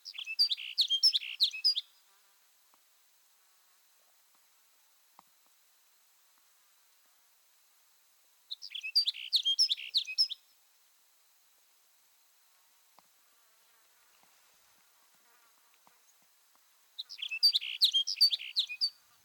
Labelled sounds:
Bell's Sparrow (Artemisiospiza belli)
- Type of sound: song